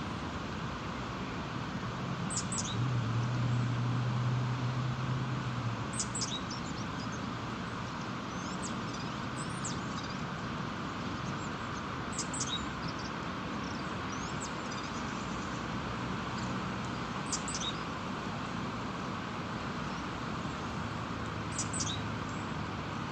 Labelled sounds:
Great Tit (Parus major)